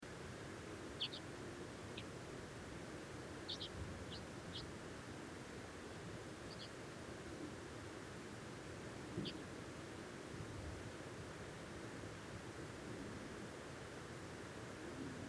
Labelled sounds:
Lesser Redpoll (Acanthis cabaret)
- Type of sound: call, flight call
- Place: Bukowe Berdo, Bieszczady, Poland
- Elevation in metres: 1300
- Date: 2012-10-01 17:00
- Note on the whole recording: Bird not seen, subspecies probable, Red deer (Cervus elaphus)